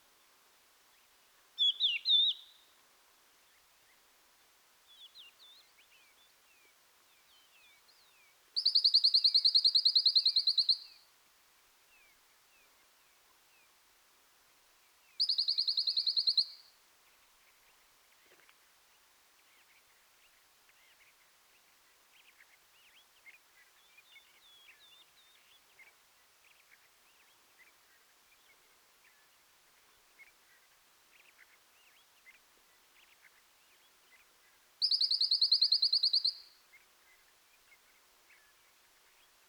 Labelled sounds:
Pleske's Ground Jay (Podoces pleskei)
- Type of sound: song